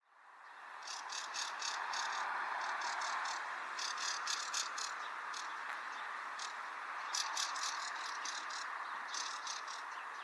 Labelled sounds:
Fieldfare (Turdus pilaris)
- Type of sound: call
- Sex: female, male
- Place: Handschuhsheimer Feld, (near Heidelberg), Baden-Württemberg, Germany
- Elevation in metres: 110
- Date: 2021-04-05 11:43